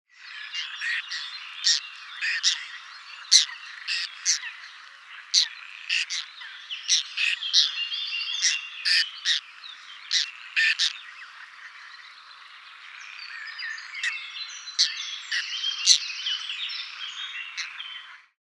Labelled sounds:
Whiskered Tern (Chlidonias hybrida)
- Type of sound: flight call
- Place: Villars-les-Dombes, Ain, Rhône-Alpes, France
- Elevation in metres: 280
- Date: 2011-05-21
- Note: At colony